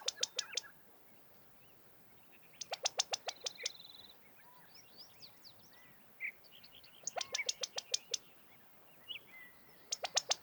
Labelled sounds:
California Quail (Callipepla californica)